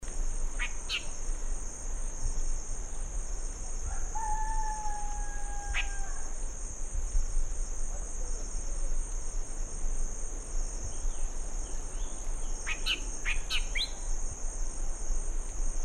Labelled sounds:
Carolinian Reed Warbler (Acrocephalus syrinx)
- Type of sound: song
- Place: Mt. Winipot, Tol, Chuuk, Micronesia
- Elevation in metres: 160
- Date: 1993-07-26 06:10